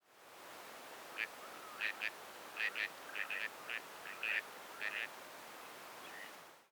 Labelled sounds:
Gadwall (Mareca strepera)
- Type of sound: call
- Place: Sääre, Saaremaa Parish, Saare County, Estonia
- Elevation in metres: 0
- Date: 2022-10-23 09:00